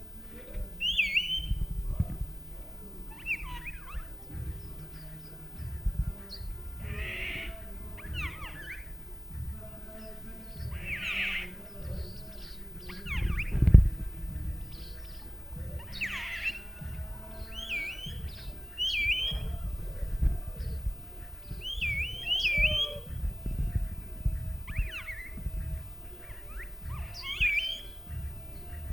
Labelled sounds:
Tristram's Starling (Onychognathus tristramii)
- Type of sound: call, song
- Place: Aqaba Qasabah District, Aqaba Governorate, Jordan
- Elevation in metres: 1100
- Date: 2019-02-19 14:30
- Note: Calls or songs or something else, I don't know